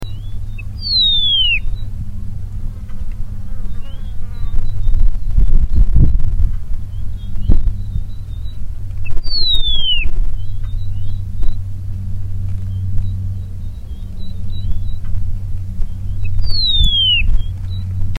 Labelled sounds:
Eastern Long-billed Lark (Certhilauda semitorquata)
- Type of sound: call
- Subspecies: transvaalensis
- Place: Suikerbosrand Nature Reserve, South Africa
- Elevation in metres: 1820
- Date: 2009-12-20 09:57